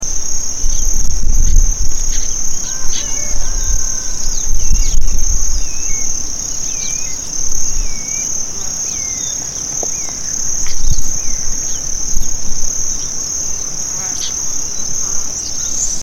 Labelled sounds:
Guira Cuckoo (Guira guira)
- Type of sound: song
- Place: Paragominas, PA, Brazil, Bacia 274
- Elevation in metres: 274
- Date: 2011-05-28 06:30